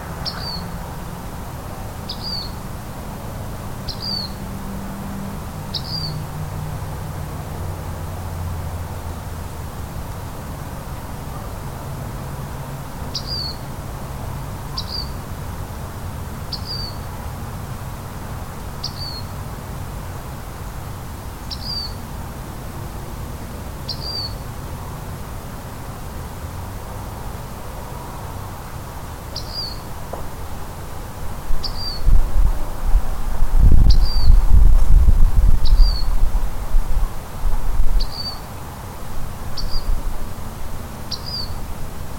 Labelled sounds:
Rock Wren (Salpinctes obsoletus)
- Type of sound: call